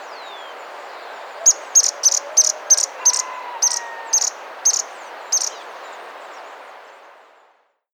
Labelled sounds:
Torrent Tyrannulet (Serpophaga cinerea)
- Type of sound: call
- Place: Ukuku Rural Lodge, Juntas, Ibague, Tolima, Colombia @ (4.5585, -75.3275), Colombia
- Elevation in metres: 1900
- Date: 2020-07-18 07:30